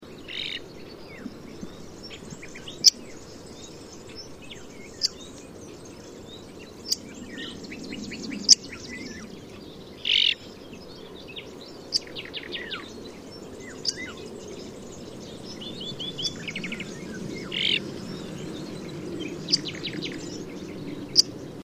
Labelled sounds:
Corn Bunting (Emberiza calandra)
- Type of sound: call
- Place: Aguilar de Segarra, Anoia, Catalunya, Spain
- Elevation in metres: 700
- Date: 2011-06-14 11:04